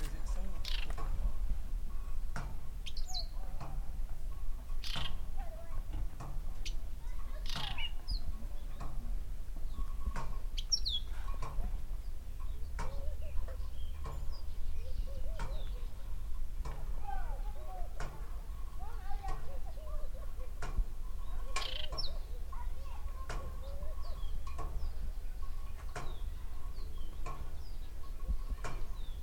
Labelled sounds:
Little Rock Thrush (Monticola rufocinereus)
- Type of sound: call